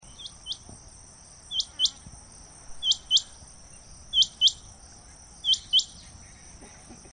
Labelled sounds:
Rain Quail (Coturnix coromandelica)
- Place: Solapur, India
- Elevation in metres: 400